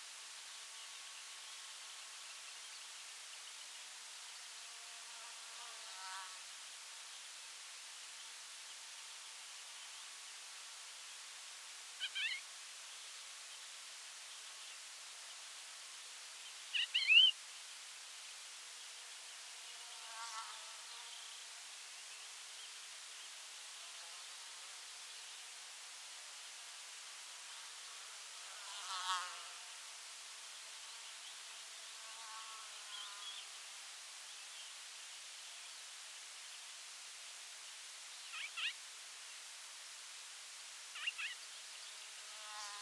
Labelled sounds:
Thekla's Lark (Galerida theklae)